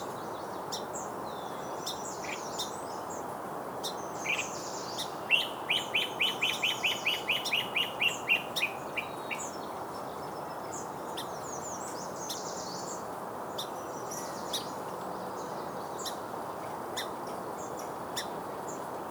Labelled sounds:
Great Crested Flycatcher (Myiarchus crinitus)
- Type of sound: song